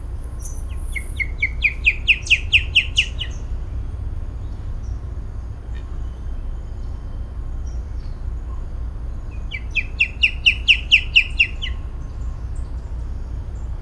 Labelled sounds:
Western Osprey (Pandion haliaetus)
- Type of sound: song
- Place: Costa del Este, near Panama City, Panama
- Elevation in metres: 0
- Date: 2017-10-29 07:24
- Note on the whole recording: Six songs from an osprey as it was singing directly above me from the top of a eucalyptus tree. Recording was cut to eliminate about 1 minute when the bird was not singing, noise-reduced to minimize traffic noise, and normalized to -3 dB